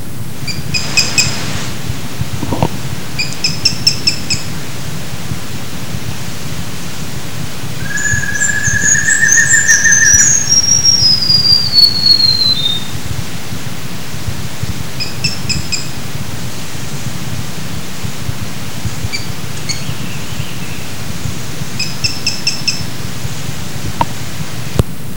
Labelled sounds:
Brown-breasted Bamboo Tyrant (Hemitriccus obsoletus)
- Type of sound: song